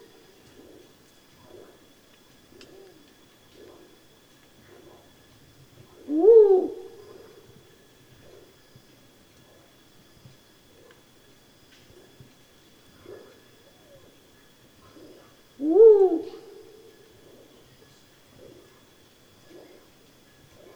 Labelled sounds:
African Wood Owl (Strix woodfordii)